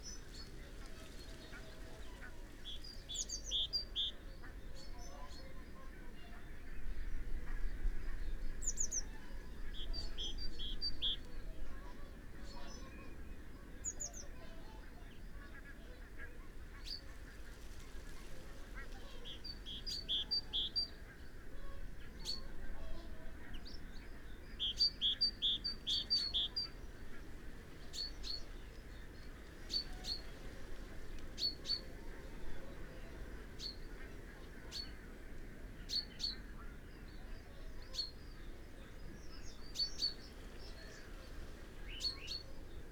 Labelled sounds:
Great Tit (Parus major)
- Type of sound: song
- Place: Ruthwell, Dumfries and Galloway, Scotland, United Kingdom
- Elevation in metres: 10
- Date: 2022-02-03 08:35